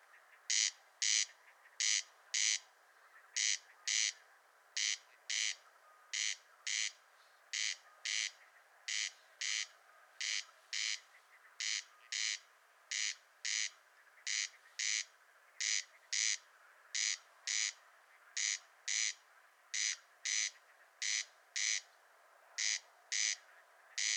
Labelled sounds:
Corn Crake (Crex crex)
- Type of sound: song